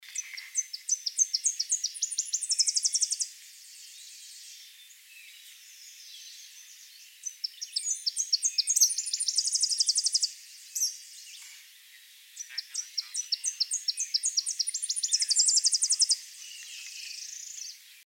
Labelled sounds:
Tennessee Warbler (Leiothlypis peregrina)
- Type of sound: song
- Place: Tawas Point, Michigan, United States
- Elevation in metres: 180
- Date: 2016-05-21
- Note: Editing: High-pass filter, cutoff frequency 2kHz, some amplification. Equipment: Olympus WS-822 digital recorder with Audio-technica ATR 6550 shotgun